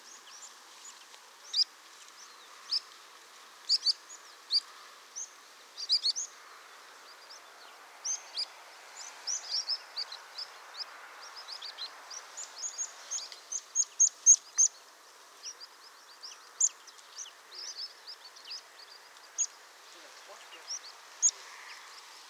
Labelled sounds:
Meadow Pipit (Anthus pratensis)
- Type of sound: flight call
- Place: Biscarrosse, Landes, Nouvelle-Aquitaine, France
- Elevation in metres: 20
- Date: 2019-10-27 08:00